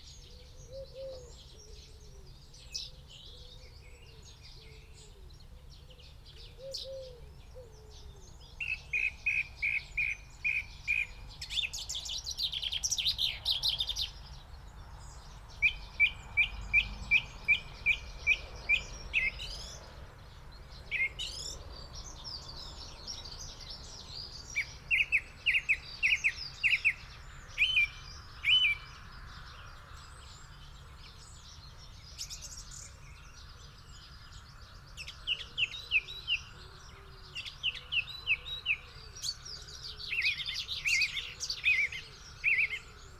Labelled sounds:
Song Thrush (Turdus philomelos)
- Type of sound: song